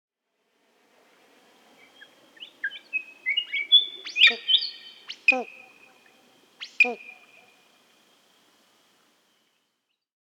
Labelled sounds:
Pink-eared Duck (Malacorhynchus membranaceus)
- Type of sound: song
- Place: Mount Wood Homestead area, Sturt NP, New South Wales, Australia
- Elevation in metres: 130
- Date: 2020-08-28 21:30
- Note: Willie Wagtail song overlaps